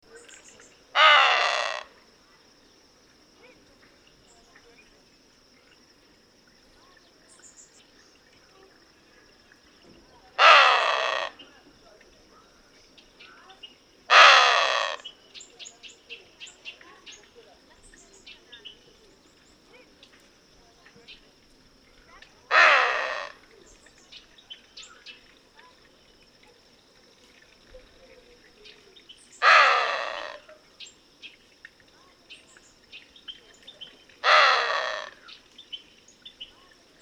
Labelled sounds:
Wattled Ibis (Bostrychia carunculata)
- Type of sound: call
- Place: Debre Libanos Monastery, Ethiopia
- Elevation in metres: 3000
- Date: 2014-12-19 15:30
- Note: calls from a bird perched on a small stream through disturbed juniper woodland